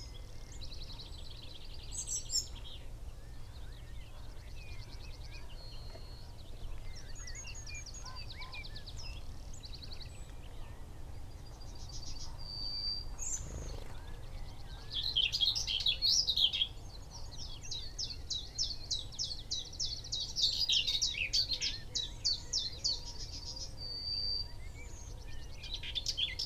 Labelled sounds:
Common Chiffchaff (Phylloscopus collybita)